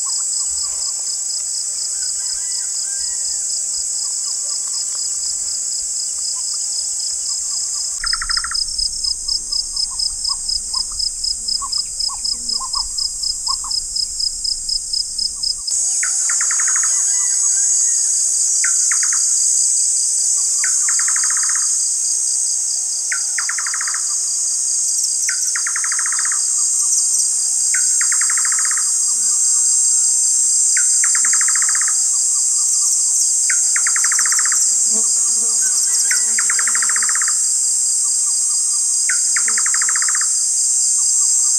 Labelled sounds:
Madagascar Nightjar (Caprimulgus madagascariensis)
- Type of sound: song